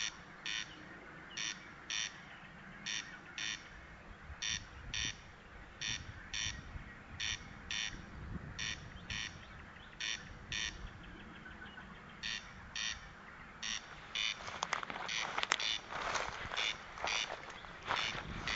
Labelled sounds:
Corn Crake (Crex crex)
- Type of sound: song